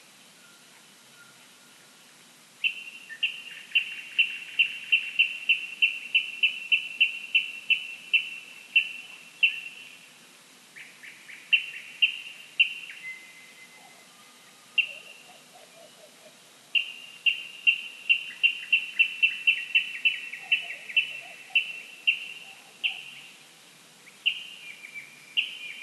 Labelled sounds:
Water Rail (Rallus aquaticus)
- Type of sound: song